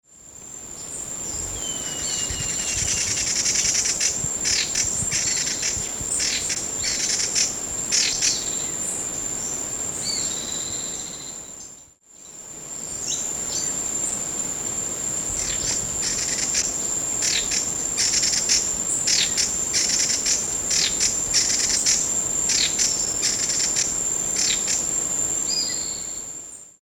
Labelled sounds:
Band-backed Wren (Campylorhynchus zonatus)
- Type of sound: song
- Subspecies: brevirostris
- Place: Esmeraldas: Reserva Jatun Sacha de Bilsa, Ecuador
- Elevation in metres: 550